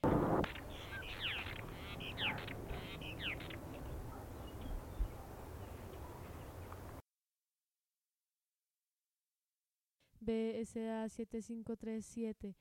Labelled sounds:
Apolinar's Wren (Cistothorus apolinari)
- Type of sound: dueto
- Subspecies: apolinari
- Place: Humedal de Tibanica, Bosa, Bogotá D.C., Colombia
- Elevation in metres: 2546
- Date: 2000-06-01